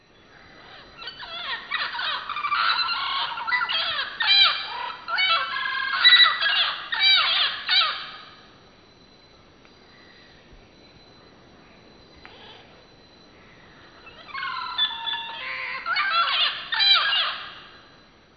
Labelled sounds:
Southern Mealy Amazon (Amazona farinosa)
- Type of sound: call
- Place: BDFFP, Amazonas state, Brazil
- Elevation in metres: 110